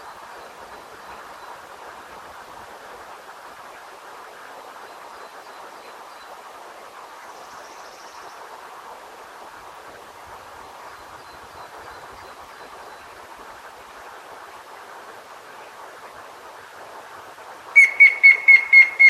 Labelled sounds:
Grey-headed Woodpecker (Picus canus)
- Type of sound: call